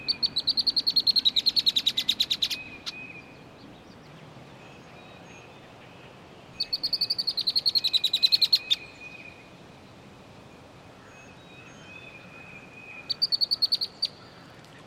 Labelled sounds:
Red-winged Blackbird (Agelaius phoeniceus)
- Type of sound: call
- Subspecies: phoeniceus
- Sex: female
- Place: Skidaway Island, Chatham County, GA USA, United States
- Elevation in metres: 5
- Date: 2014-05-03 10:30
- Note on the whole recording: Amplification boosted slightly. Was on top of a tall deciduous shrub next to a lagoon. This species nests in the area